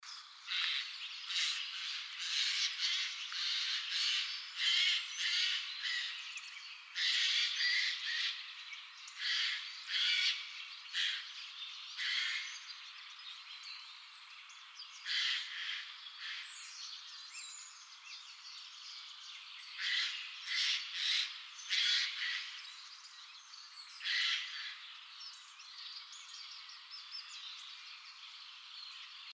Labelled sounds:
Eurasian Jay (Garrulus glandarius)
- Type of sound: call
- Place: Augsburg, Siebentischwald, (ObgaWe), Germany
- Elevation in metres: 500
- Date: 2012-03-20
- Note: "call-Rätschen" - in mixed forest